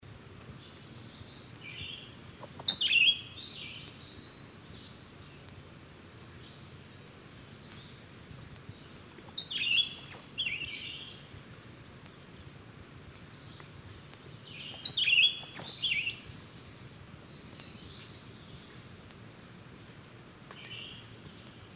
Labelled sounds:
Buff-throated Saltator (Saltator maximus)
- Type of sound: song
- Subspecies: maximus
- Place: El Oro: Reserva Buenaventura 9 km WNW Piñas, Ecuador
- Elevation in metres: 900
- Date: 1991-01-31